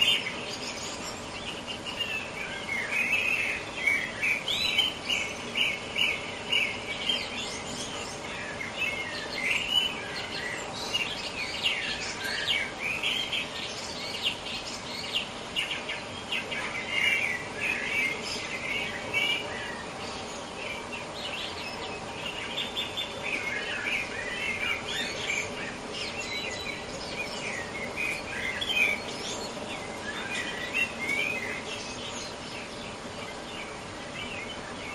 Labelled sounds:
Song Thrush (Turdus philomelos)
- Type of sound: song